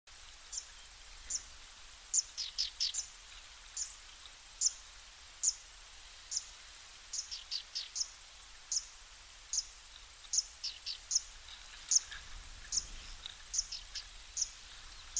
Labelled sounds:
Zitting Cisticola (Cisticola juncidis)
- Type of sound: flight call
- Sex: male
- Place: bollullos par del condado, huelva, andalucía, Spain
- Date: 2016-06-25